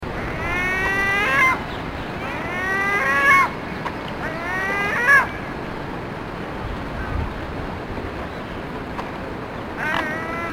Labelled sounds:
Lesser Black-backed Gull (Larus fuscus)
- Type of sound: call
- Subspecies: graellsii
- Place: Kensington Garden, London, England, United Kingdom
- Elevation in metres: 20
- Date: 2019-03-16 16:00